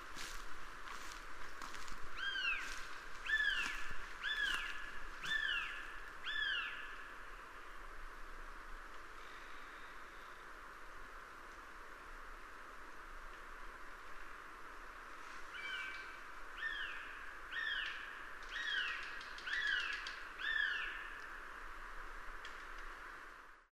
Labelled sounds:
Northern Goshawk (Accipiter gentilis)